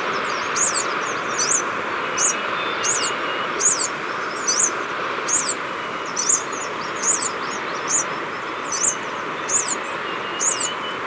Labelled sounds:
Rufous-chested Tanager (Thlypopsis ornata)
- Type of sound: dawn song